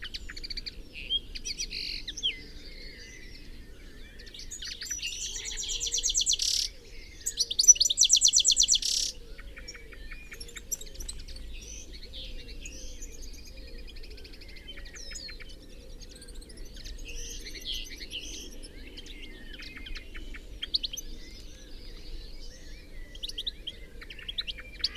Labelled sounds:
Common Linnet (Linaria cannabina)